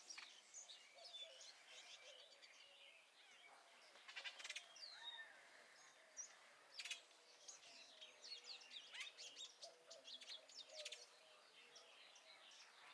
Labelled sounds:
Hooded Oriole (Icterus cucullatus)
- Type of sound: song